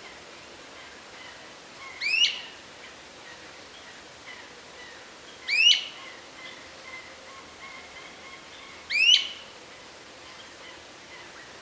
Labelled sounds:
Great Crested Flycatcher (Myiarchus crinitus)
- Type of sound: call